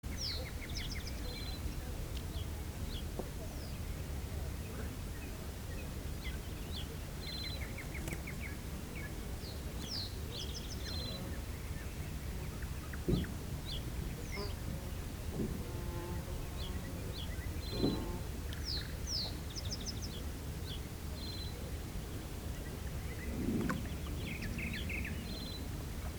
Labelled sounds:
Common Reed Bunting (Emberiza schoeniclus)
- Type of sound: song
- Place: Mariinsko-Posadskiy rayon, Chuvashia, Russian Federation
- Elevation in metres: 50
- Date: 2017-05-24 17:00